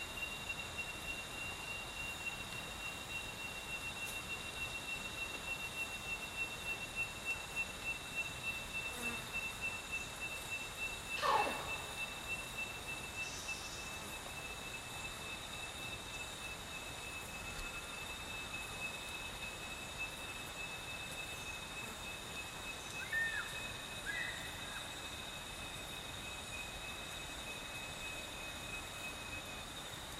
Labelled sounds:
Olive-green Camaroptera (Camaroptera chloronota)